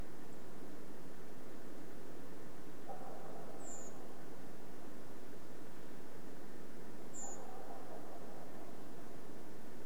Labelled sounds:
Redwing (Turdus iliacus)
- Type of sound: nocturnal flight call
- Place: Beaumont-lès-Valence, Drôme, Auvergne-Rhône-Alpes, France
- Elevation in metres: 150
- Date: 2020-03-17 22:38